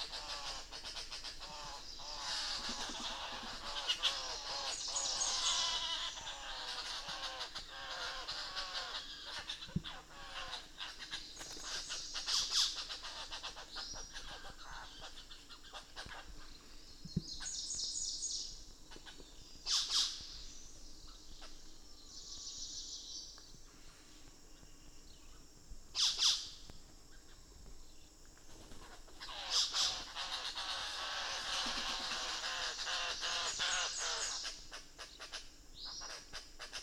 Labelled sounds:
Tufted Jay (Cyanocorax dickeyi)
- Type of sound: call